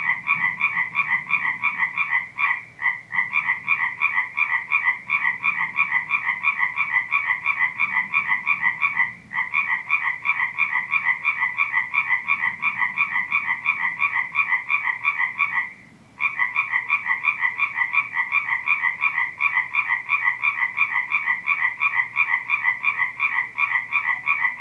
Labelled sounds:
Hyla intermedia
- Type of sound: advertisement call